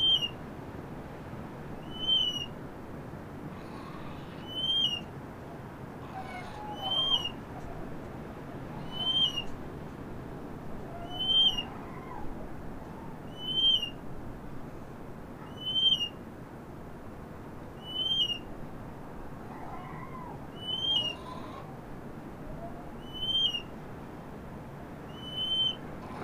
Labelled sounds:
Black-bellied Storm Petrel (Fregetta tropica)
- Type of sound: song